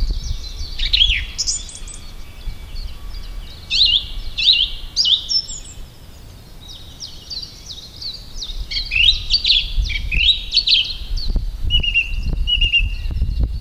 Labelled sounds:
Song Thrush (Turdus philomelos)
- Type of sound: song